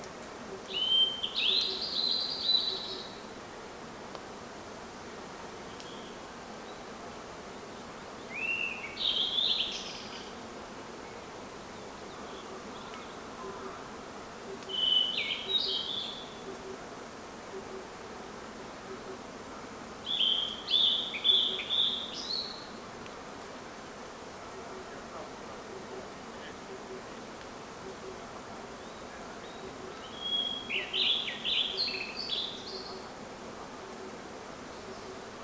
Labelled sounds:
Yellow-rumped Flycatcher (Ficedula zanthopygia)
- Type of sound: song